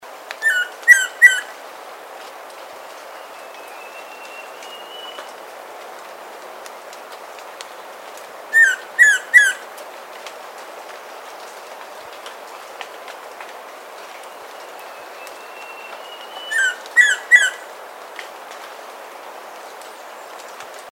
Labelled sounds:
White-bellied Antpitta (Grallaria hypoleuca)
- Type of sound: song
- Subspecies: castanea
- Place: Ecuador Parque Nacional Podocarpus, sector Rio San Francisco, Zamora-Chinchipe, Ecuador
- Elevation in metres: 2150
- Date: 2001-09-28 09:00